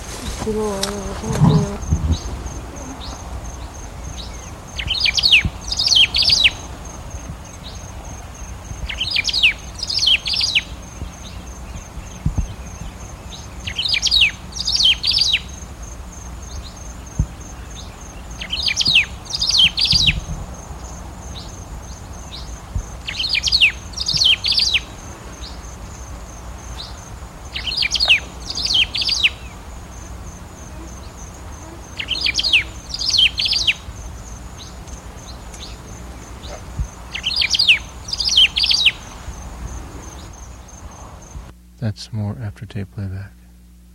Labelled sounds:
Black-throated Saltator (Saltatricula atricollis)
- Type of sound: song